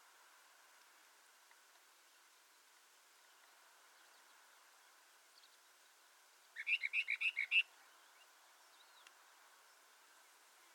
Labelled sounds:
Western Orphean Warbler (Curruca hortensis)
- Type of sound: song